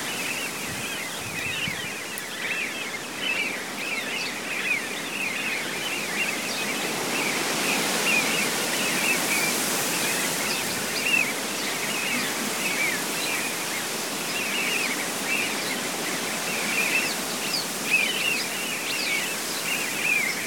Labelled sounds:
Grey Hypocolius (Hypocolius ampelinus)
- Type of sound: call